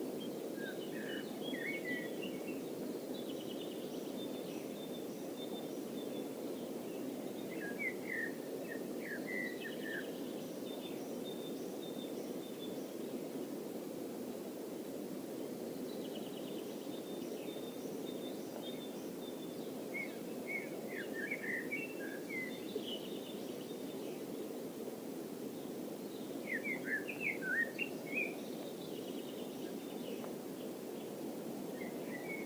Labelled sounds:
Common Blackbird (Turdus merula)
- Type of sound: song